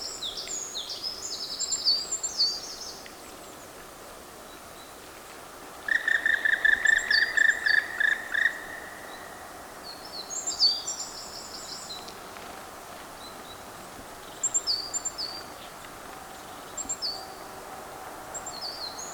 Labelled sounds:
Black Woodpecker (Dryocopus martius)